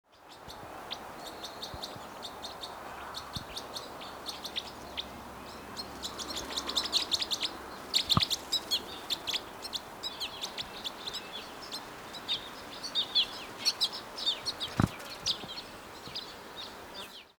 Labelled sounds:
Red Crossbill (Loxia curvirostra)
- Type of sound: call
- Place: Saanichton, British Columbia, Canada
- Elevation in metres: 60
- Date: 2019-07-13 08:30